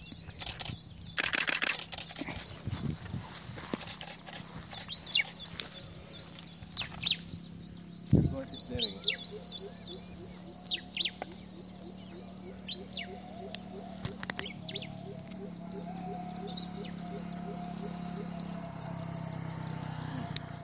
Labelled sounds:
Bristled Grassbird (Schoenicola striatus)
- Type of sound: song